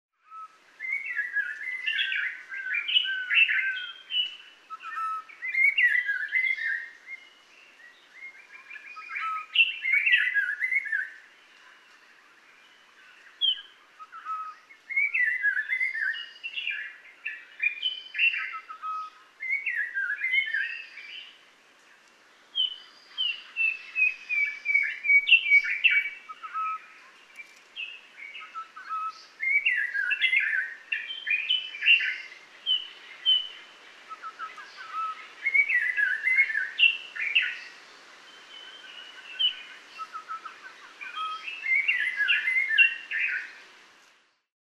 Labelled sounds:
Red-capped Robin-Chat (Cossypha natalensis)
- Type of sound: song
- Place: Mbulo forest, North-western province, Zambia
- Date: 2019-09-27 06:00